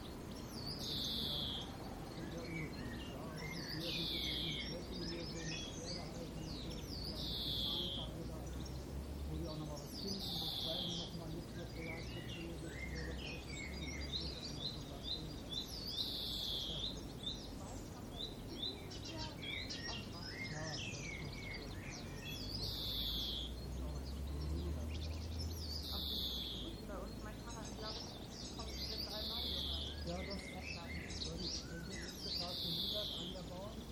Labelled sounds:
European Greenfinch (Chloris chloris)
- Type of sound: song
- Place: Peine (near Edemissen), Niedersachsen, Germany
- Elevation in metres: 60
- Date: 2021-05-16 19:38
- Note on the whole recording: Tascam DR-05X - recording not modified. At the edge of a village in oak trees. Some pedestrians talking in the background